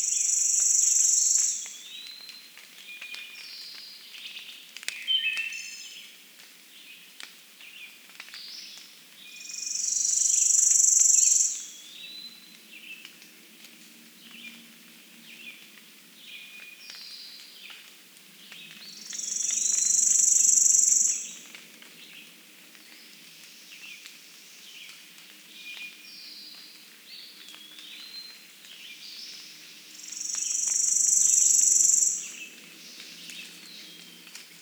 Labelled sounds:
Worm-eating Warbler (Helmitheros vermivorum)
- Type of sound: song